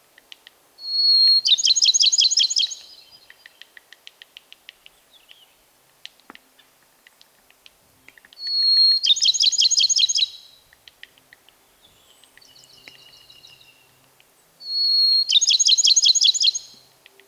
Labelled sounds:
Bachman's Sparrow (Peucaea aestivalis)
- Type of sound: song